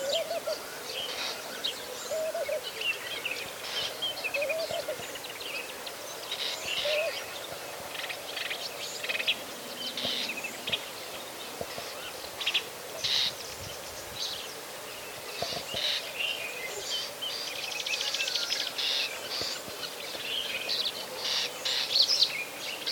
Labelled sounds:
Common Whitethroat (Curruca communis)
- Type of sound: alarm call
- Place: Moqhaka Local Municipality, Northern Free State, Free State, South Africa
- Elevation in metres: 1300
- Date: 2021-03-20 07:00